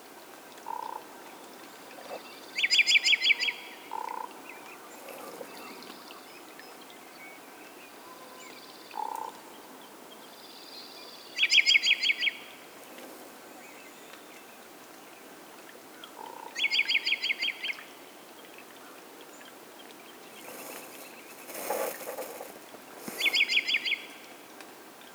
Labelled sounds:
American Robin (Turdus migratorius)
- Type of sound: song